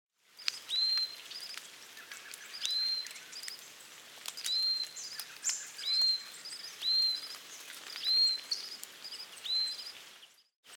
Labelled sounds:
Beautiful Firetail (Stagonopleura bella)
- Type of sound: call
- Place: Bulli Tops, New South Wales, Australia
- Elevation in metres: 380
- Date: 2013-03-14 07:00